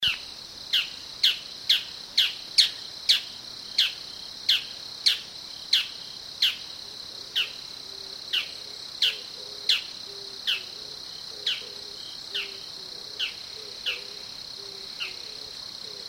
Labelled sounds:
Bull-headed Shrike (Lanius bucephalus)
- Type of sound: call
- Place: Yesan-gun, Chungcheongnam-do, South Korea
- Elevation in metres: 180
- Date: 2014-09-08 08:00